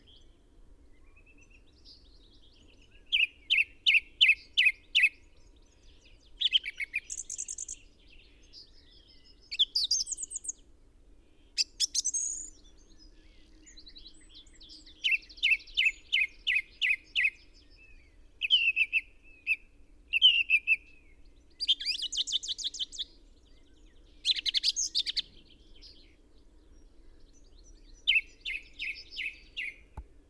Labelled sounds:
Song Thrush (Turdus philomelos)
- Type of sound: song